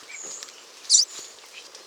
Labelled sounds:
Yellow-browed Warbler (Phylloscopus inornatus)
- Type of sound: aberrant, call, aberrant call reminding pallas's
- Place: Audinghen, Pas-de-Calais, Hauts-de-France, France
- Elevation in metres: 60
- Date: 2020-10-03 07:30